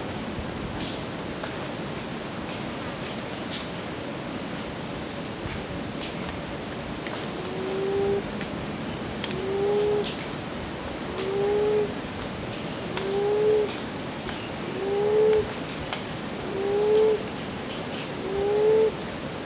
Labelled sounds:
Common Emerald Dove (Chalcophaps indica)
- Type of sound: song